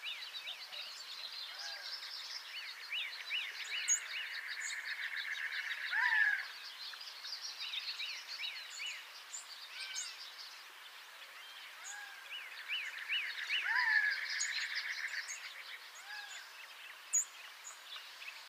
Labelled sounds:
Chipping Sparrow (Spizella passerina)